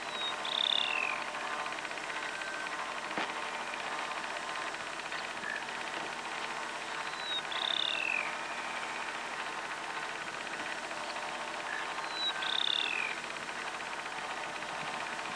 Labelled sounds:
African Rock Pipit (Anthus crenatus)
- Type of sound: song
- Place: Rhamabantha near Roma, Lesotho
- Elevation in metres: 2300
- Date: 2007-11-06 07:00